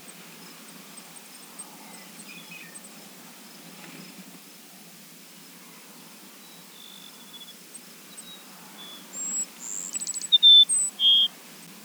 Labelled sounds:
Cassin's Sparrow (Peucaea cassinii)